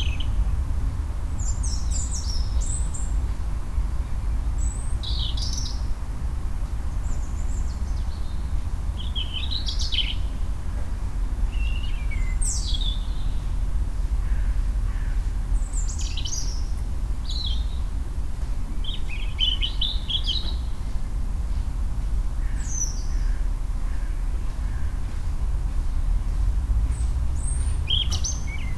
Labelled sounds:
European Robin (Erithacus rubecula)
- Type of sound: song